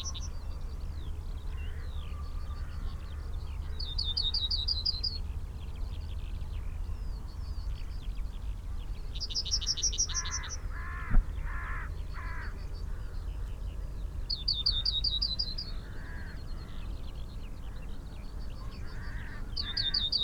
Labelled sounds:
Yellowhammer (Emberiza citrinella)